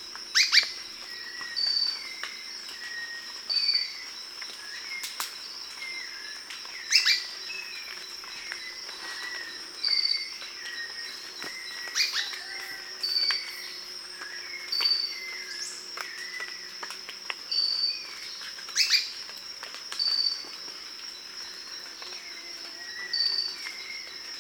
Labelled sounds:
White-throated Spadebill (Platyrinchus mystaceus)
- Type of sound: call